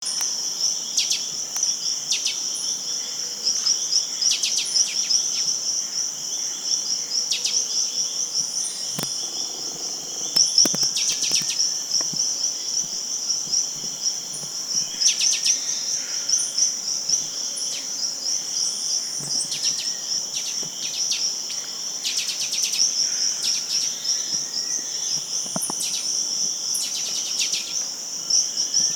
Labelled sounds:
Fulvous-crested Tanager (Tachyphonus surinamus)
- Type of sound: song
- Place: Cujubim, Rondônia, Brazil
- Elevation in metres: 110
- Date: 2014-11-08 06:30
- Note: FCF1181 - Fonoteca Casa da Floresta